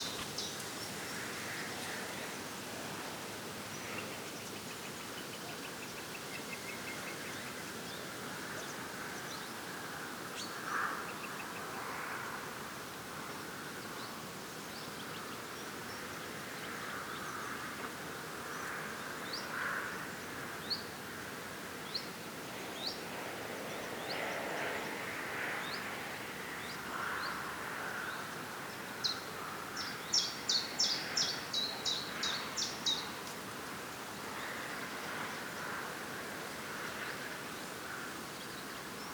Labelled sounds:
Common Chiffchaff (Phylloscopus collybita)
- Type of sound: song
- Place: Conceição de Tavira, Tavira, Faro, Portugal
- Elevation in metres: 70
- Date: 2019-02-17 09:45